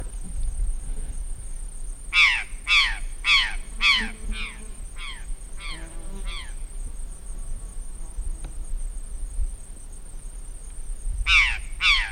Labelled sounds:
Curl-crested Jay (Cyanocorax cristatellus)
- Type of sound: call, song
- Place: Riberalta (near La Paliza), Vaca Diez, Beni Department, Bolivia
- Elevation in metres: 160
- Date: 2021-08-16 17:38
- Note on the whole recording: As usual in trees with white special flowers in cerrado